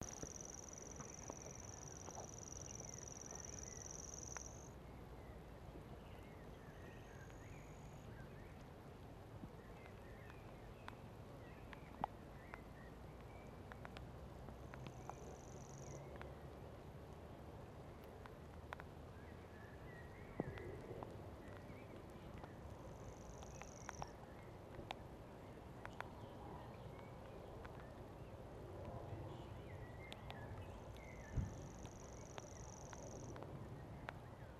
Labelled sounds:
Common Grasshopper Warbler (Locustella naevia)
- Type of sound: song
- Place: Bilyavtsi, Brodivs'kyi district, Lviv Oblast, Ukraine
- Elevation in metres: 200
- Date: 2021-07-03 21:00